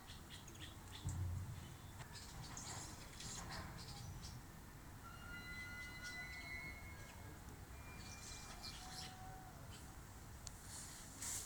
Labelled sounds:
Compact Weaver (Ploceus superciliosus)